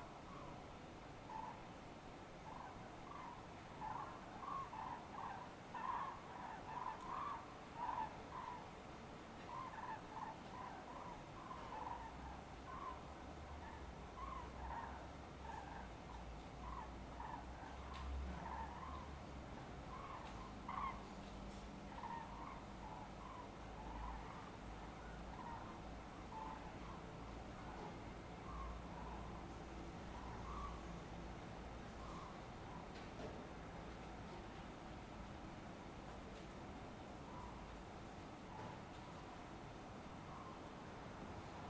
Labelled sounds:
Common Crane (Grus grus)